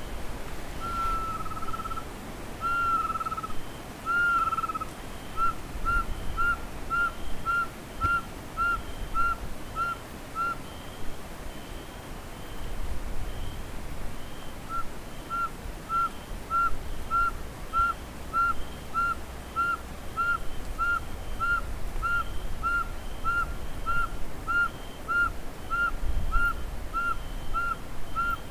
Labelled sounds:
Yungas Pygmy Owl (Glaucidium bolivianum)
- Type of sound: song